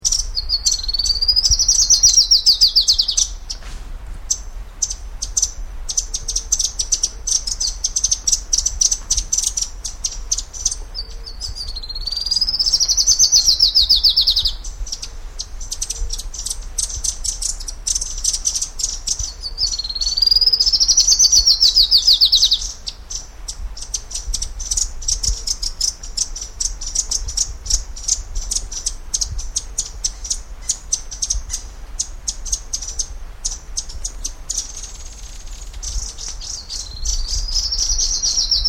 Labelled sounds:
Pale-legged Warbler (Myiothlypis signata)
- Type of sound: call, song, songs, (alarm) calls
- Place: Cerro Campanarios, Chuquisaca, Bolivia
- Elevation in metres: 2000
- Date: 1992-03-23